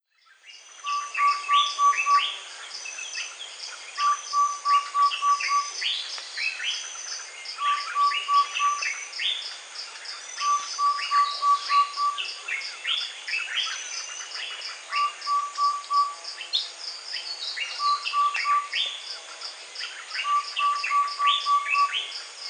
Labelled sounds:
White-spotted Flufftail (Sarothrura pulchra)
- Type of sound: song
- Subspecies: pulchra
- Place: Antwikwaa, Kakum National Park, Ghana
- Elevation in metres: 150
- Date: 2017-04-16 08:10
- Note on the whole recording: Small creek in humid secondary bush